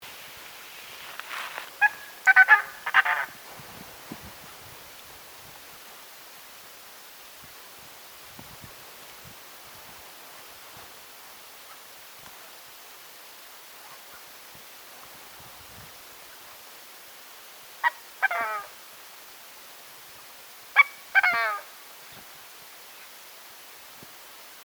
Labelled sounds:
Coscoroba Swan (Coscoroba coscoroba)
- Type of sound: alarm call, call
- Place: Meseta Lago Strobel, Santa Cruz Province, Argentina
- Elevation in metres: 1100
- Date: 2019-02-10 15:30